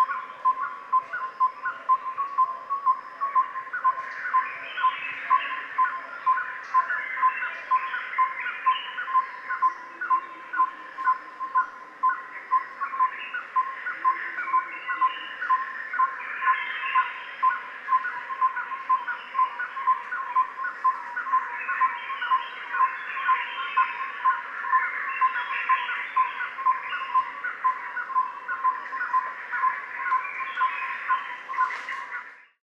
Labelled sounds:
Yellow-rumped Tinkerbird (Pogoniulus bilineatus)
- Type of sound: song